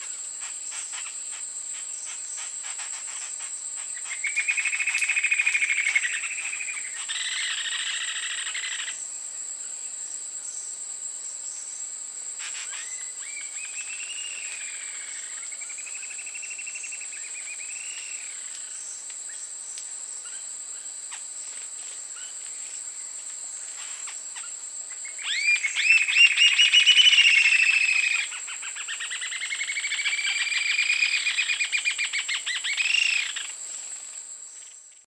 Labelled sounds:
Rufous-tailed Jacamar (Galbula ruficauda)
- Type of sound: song